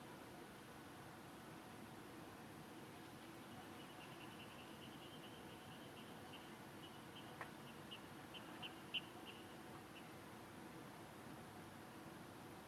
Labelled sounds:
Water Rail (Rallus aquaticus)
- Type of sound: NFC, Nocturnal flight call, flight call
- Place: Villelongue-de-la-Salanque, Pyrénées-Orientales, Occitanie, France
- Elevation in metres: 10
- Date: 2019-06-03 22:38